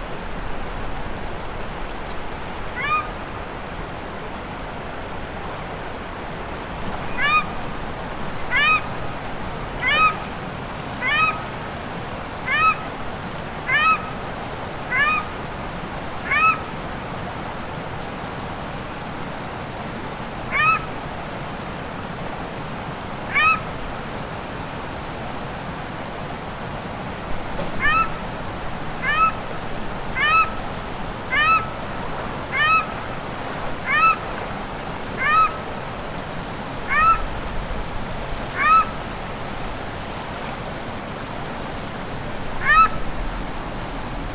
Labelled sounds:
Paradise Shelduck (Tadorna variegata)
- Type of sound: call